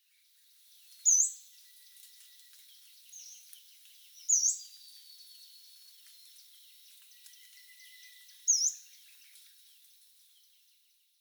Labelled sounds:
Yellow-browed Warbler (Phylloscopus inornatus)
- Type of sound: call
- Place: Pha Ngern valley and viewpoint, Vang Vieng, Vientiane Province, Laos
- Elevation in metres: 500
- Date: 2022-02-06 07:00